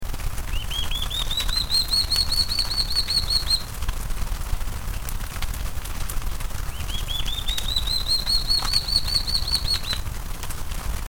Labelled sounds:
Crescent-faced Antpitta (Grallaricula lineifrons)
- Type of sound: song
- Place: above Papallacta Hot Springs, Ecuador
- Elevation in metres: 3500
- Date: 2009-08-27 9:00